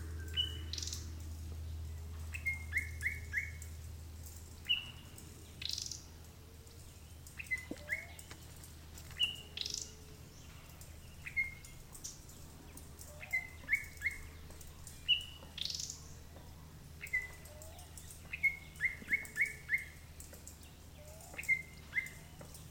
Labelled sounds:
Banded Wren (Thryophilus pleurostictus)
- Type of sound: call, song
- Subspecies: lateralis
- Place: La Venta del Sur, Francisco Morazán, Honduras
- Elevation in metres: 750
- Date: 2016-04-02 08:30